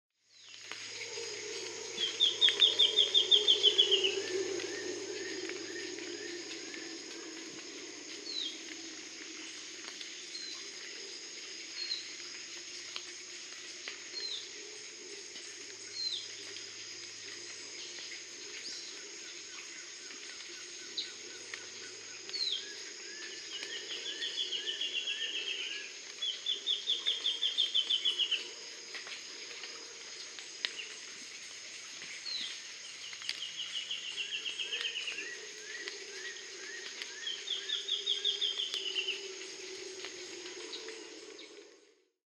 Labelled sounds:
Moustached Antwren (Myrmotherula ignota)
- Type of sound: song
- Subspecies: ignota
- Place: Pipeline road, Panama
- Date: 2015-02-25 7:00